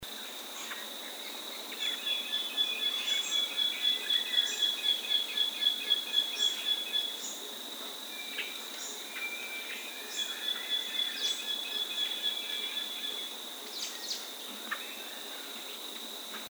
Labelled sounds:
Rwenzori Apalis (Oreolais ruwenzorii)
- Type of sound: song
- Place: Echuya Central Forest Reserve, Kabale, Western Region, Uganda
- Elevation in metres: 2400
- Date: 2015-02-25 07:14